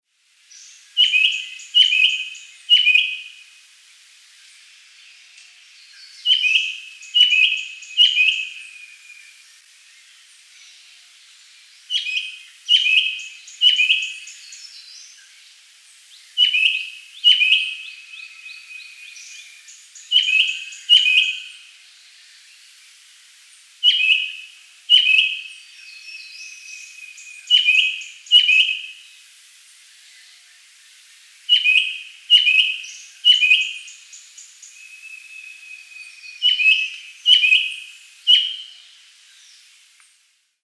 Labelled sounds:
Red-crowned Ant Tanager (Habia rubica)
- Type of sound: song
- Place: Kuri y, Alto Parana, Paraguay
- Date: 2000-09-26